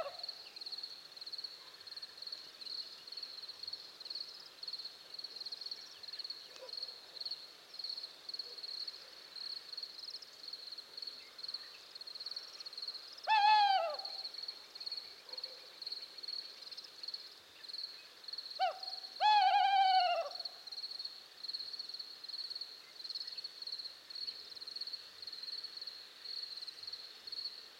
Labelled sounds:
Tawny Owl (Strix aluco)
- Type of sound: song